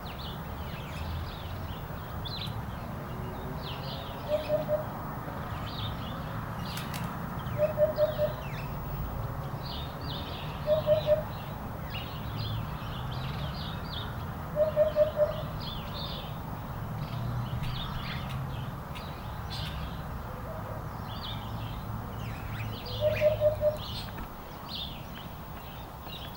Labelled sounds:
African Hoopoe (Upupa africana)
- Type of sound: call